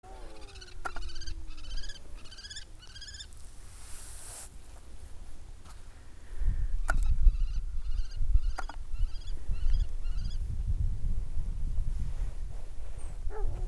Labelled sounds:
Common Kestrel (Falco tinnunculus)
- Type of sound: alarm call, flight call
- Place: Surgutsky District, Khanty-Mansiyskiy avtonomnyy okrug, Russian Federation
- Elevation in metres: 100
- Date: 2018-06-02 18:30